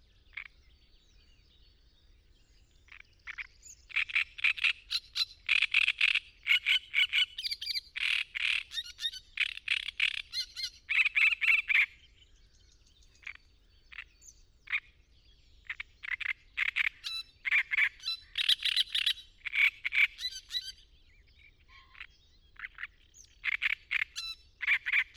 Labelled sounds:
Great Reed Warbler (Acrocephalus arundinaceus)
- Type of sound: song